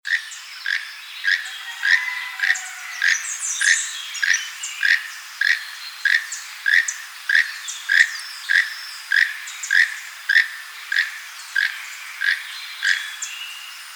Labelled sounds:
Keel-billed Toucan (Ramphastos sulfuratus)
- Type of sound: song
- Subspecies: brevicarinatus
- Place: RNA El Dorado, Magdalena, Colombia
- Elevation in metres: 2000
- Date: 2013-03-11